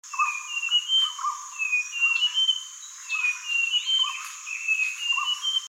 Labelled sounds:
Large Niltava (Niltava grandis)
- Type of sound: song
- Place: Tambon Tha Sala, Amphoe Phu Ruea, Chang Wat Loei, Thailand
- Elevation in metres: 1500
- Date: 2017-02-07 09:00